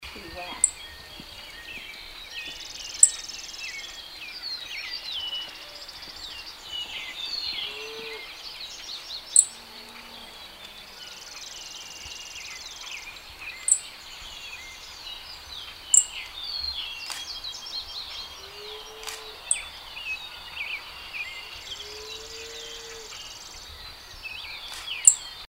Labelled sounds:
Grasshopper Sparrow (Ammodramus savannarum)
- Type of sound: call
- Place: Ninemile Cross Rd, Roane co, Tennessee, United States
- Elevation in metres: 280
- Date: 2013-05-26 08:00
- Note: Close bird at the edge of a tall grass field